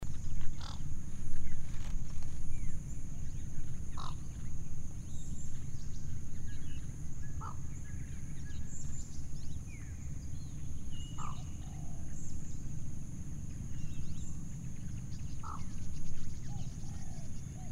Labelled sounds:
Chinese Pond Heron (Ardeola bacchus)
- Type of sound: call
- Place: Ko Phra Thong Island Nature Resort, Thailand
- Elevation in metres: 10
- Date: 2016-02-18 08:05
- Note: Croaking notes from bird perched high in tree in grassy savannah near fork in road leading to resort grounds